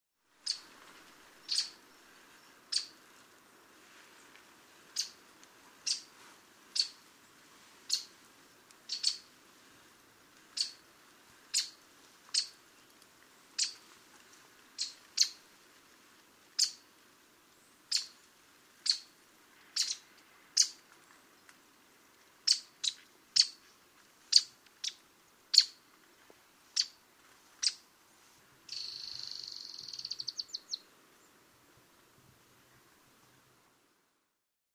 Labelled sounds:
Streaked Tuftedcheek (Pseudocolaptes boissonneautii)
- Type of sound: call
- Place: Páramo de Sabana Rubia, Perija, Cesar, Colombia
- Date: 2021-11-11 06:15